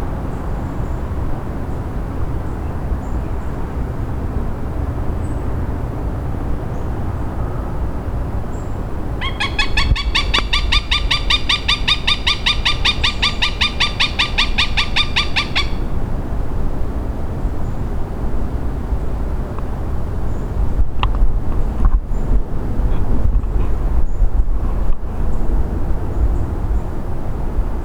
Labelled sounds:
Cooper's Hawk (Accipiter cooperii)